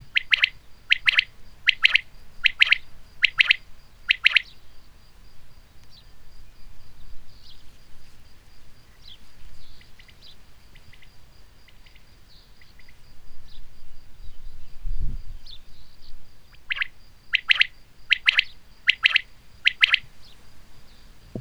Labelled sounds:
Common Quail (Coturnix coturnix)
- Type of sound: song
- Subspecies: conturbans
- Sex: male
- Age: adult
- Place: Porto das Cinco Ribeiras, Angra do Heroísmo, Azores, Portugal
- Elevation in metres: 20
- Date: 2023-07-24 18:52